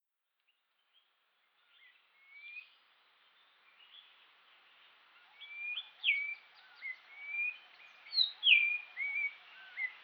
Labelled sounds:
Oriole Warbler (Hypergerus atriceps)
- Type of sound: song
- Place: Serrekunda, Kanifing Municipal Council, West Coast Region, Gambia
- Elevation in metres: 10
- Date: 2018-10-18 06:59